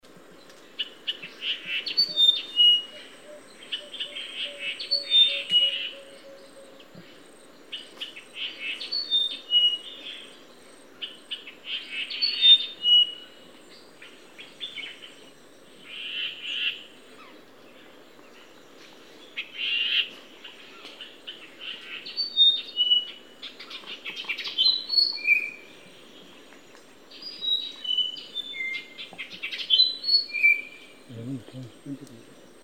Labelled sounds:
Brown-throated Wattle-eye (Platysteira cyanea)
- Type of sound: song
- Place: Comoe-Leraba Confluence, Forêt Classée Comoe-Leraba, Cascades, Burkina Faso
- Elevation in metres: 220
- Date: 2012-12-09 11:00
- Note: gallery forest; bird seen (non very well)